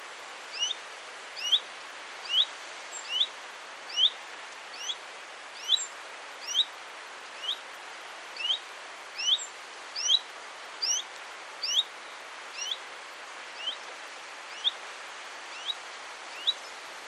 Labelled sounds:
Common Chiffchaff (Phylloscopus collybita)
- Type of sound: call
- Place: Arrondissement de Saint-Brieuc (near Tréveneuc), Côtes-d'Armor, Brittany, France
- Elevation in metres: 40
- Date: 2022-07-08 09:00